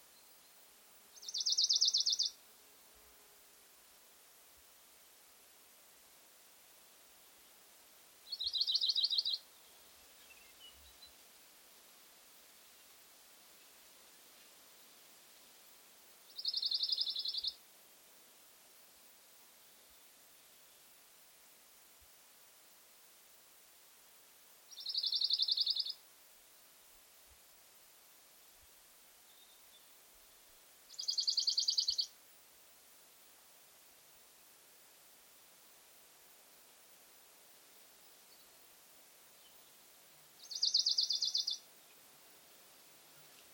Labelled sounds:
Western Bonelli's Warbler (Phylloscopus bonelli)
- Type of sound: song